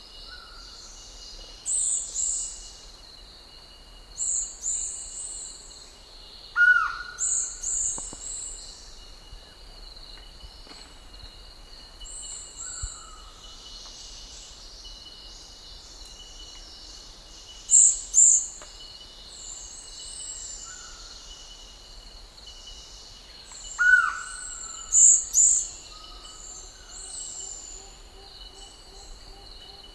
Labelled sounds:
Sao Tome Scops Owl (Otus hartlaubi)
- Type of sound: song
- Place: Monte Carmo, Sao Tome
- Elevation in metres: 300
- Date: 2016-08-12 17:16
- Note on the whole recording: Altitude and location are approximate